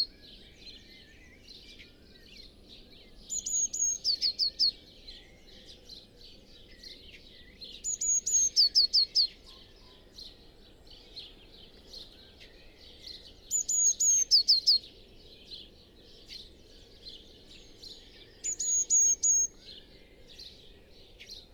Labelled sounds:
Eurasian Blue Tit (Cyanistes caeruleus)
- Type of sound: call